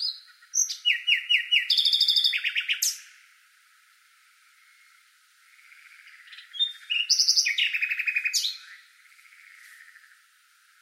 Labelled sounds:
Common Nightingale (Luscinia megarhynchos)
- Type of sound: song